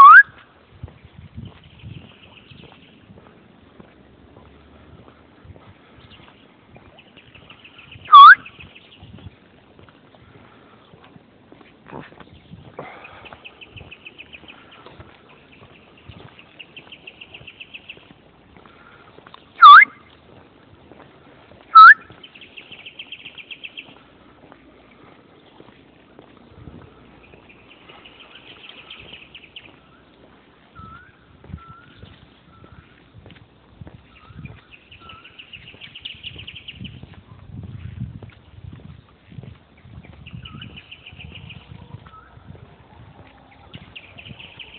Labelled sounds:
Short-tailed Nighthawk (Lurocalis semitorquatus)